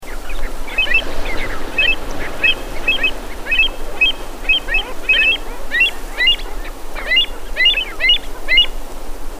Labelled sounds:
American Avocet (Recurvirostra americana)
- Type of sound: call
- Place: Chaplin Lake, SK, Canada
- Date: 2013-05-26 17:00